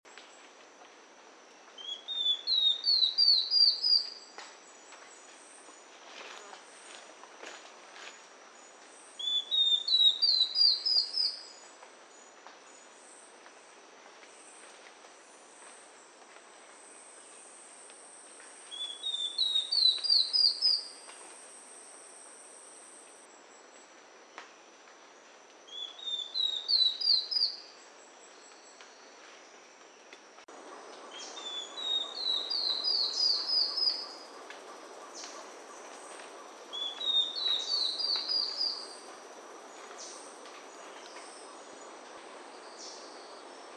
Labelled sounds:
Speckled Antshrike (Xenornis setifrons)
- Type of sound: song
- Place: Guna Yala, Guna Yala Comarca, Panama
- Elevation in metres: 450
- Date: 2019-08-23 09:00
- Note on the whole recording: Single bird in female plumage. Either female or young male (adults normally go around in pairs). Came in to tape